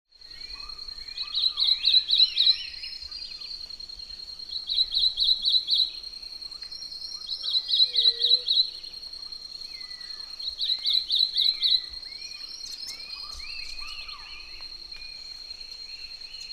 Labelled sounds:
Rufous-crowned Greenlet (Hylophilus poicilotis)
- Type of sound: song
- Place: Intervales State Park. Mirante, Brazil
- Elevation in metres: 900
- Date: 2013-12-28 08:30